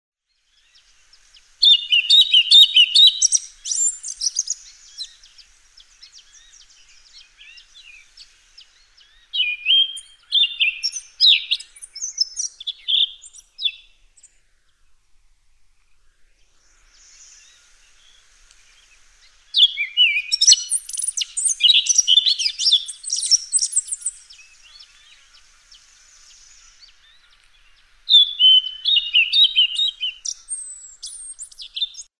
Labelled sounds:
Yellow-legged Thrush (Turdus flavipes)
- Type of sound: song
- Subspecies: venezuelensis
- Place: Serrania de San Luis, Falcon 1000 -, Venezuela
- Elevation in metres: 1600
- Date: 1995-04-29 07:45